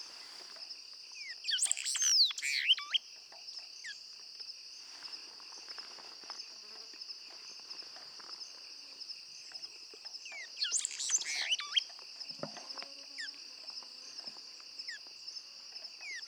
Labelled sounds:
Bar-winged Weaver (Ploceus angolensis)
- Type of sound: song